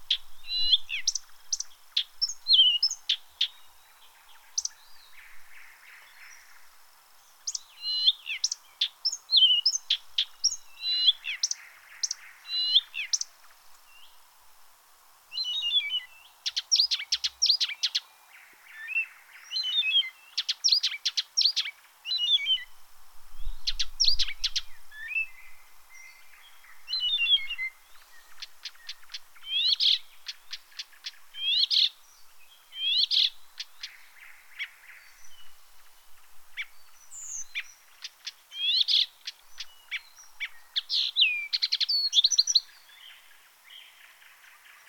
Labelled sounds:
Blyth's Reed Warbler (Acrocephalus dumetorum)